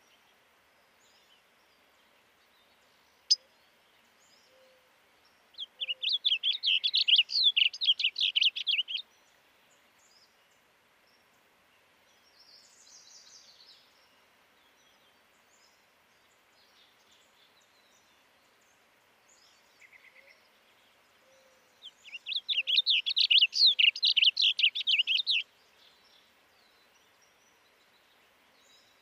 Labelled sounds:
Blue Grosbeak (Passerina caerulea)